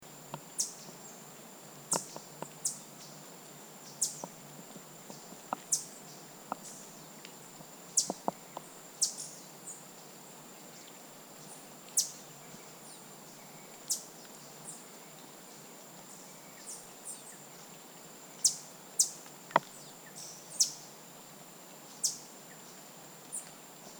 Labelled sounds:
Green Honeycreeper (Chlorophanes spiza)
- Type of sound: call
- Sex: male
- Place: Estação Veracruz, Porto Seguro, BA, Brazil
- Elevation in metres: 70
- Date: 2013-05-11 06:30
- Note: FNJV 30080 - Casa da Floresta